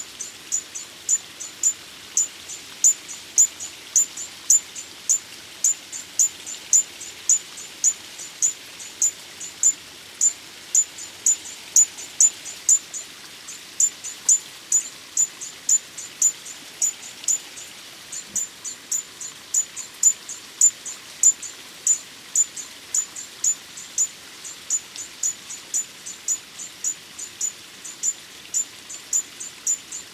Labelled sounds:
Green-crowned Plovercrest (Stephanoxis lalandi)
- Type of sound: song